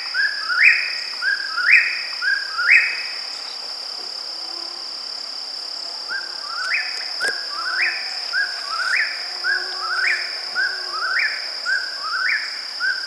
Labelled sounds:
Eastern Whip-poor-will (Antrostomus vociferus)